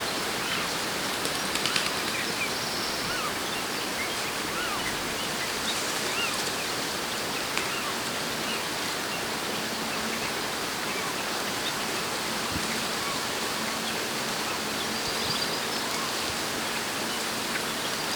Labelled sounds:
Little Owl (Athene noctua)
- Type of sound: song
- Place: Luz de Tavira (near Santa Luzia), Tavira, Faro, Portugal
- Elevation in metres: 10
- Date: 2019-03-07 17:14